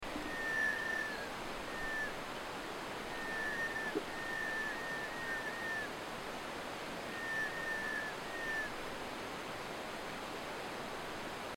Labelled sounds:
White-winged Chough (Corcorax melanorhamphos)
- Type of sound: call
- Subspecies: melanorhamphos
- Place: Hattah, Mildura Rural City, Victoria, Australia
- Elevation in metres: 50
- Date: 2016-08-13 10:00